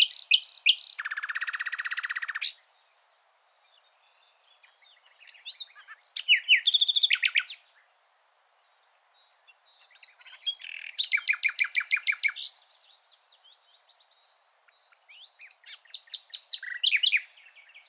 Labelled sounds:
Common Nightingale (Luscinia megarhynchos)
- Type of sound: song